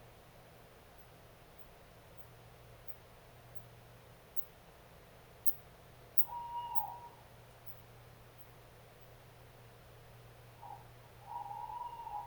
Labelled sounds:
Tawny Owl (Strix aluco)